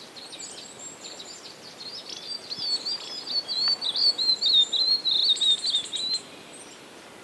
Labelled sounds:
Turquoise Flycatcher (Eumyias panayensis)
- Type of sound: song
- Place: Luzon; Mt. Polis, Philippines
- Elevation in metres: 1900
- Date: 1985-03-06 07:00